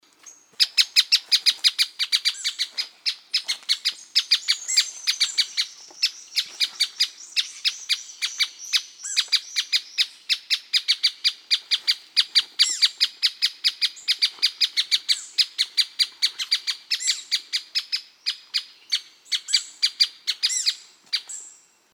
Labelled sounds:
Striated Softtail (Thripophaga macroura)
- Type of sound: call
- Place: Boa Nova, BA - wet forest, Brazil
- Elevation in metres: 825
- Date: 2002-07-23 11:08
- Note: Humid forest. Natural calls by a single bird